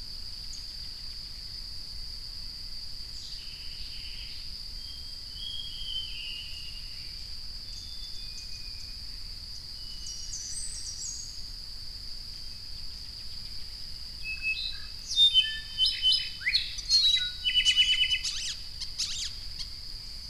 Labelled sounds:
Slate-colored Solitaire (Myadestes unicolor)
- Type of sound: song